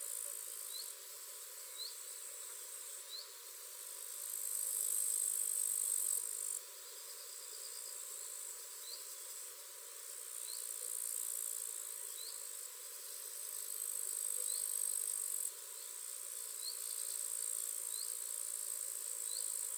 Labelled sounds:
Common Chiffchaff (Phylloscopus collybita)
- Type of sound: call
- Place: Bobingen / Schwettinger -in Bayern, Germany
- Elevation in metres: 516
- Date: 2018-07-18
- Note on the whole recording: at a little heath with trees and bushes ...recorded with a cheap chinese audio-spystick, that was fastened there, at a chain-link fence of a afforest area, ....20 cm above ground ... "...so at this place are quite loud to hear various grasshoppers : ...mainly e.g.: upland green grasshopper [Tettigonia cantans] -- & : meadow grasshopper [Pseudochorthippus parallelus, syn.: Chorthippus parallelus] .. -sound was trapped- .. for 3 days --Wednesday 18.-Saturday 21.07.2018 -- place: (( KUSApoleWOIDsanktuAT037 )) . -....(( SANKTU-Hege!! )) date/time now: > ... starts at Wednesday 18.07.2018 at 12 pm ...till later evening the analyze of these birds, so isn't shure...cause all NOT SEEN ! here: background noise can be some times: traffic noise & plane & rodent & rattl of the fence . ... all birds of this timer-session ---heath 07.2018--- see here . ... hearing the sound: please use no headspeakers -- strong noise possible!! .... regulate carefully volume . .... ... plus my former recordings at this place - heath -are here